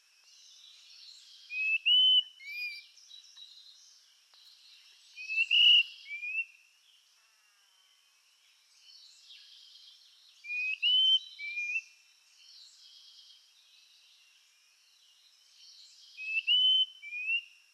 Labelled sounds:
Greater Pewee (Contopus pertinax)